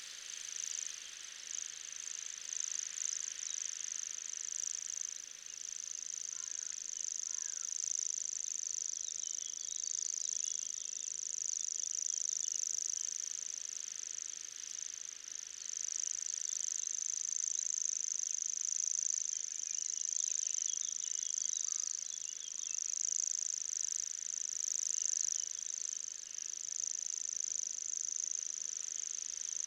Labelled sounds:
Common Grasshopper Warbler (Locustella naevia)
- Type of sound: song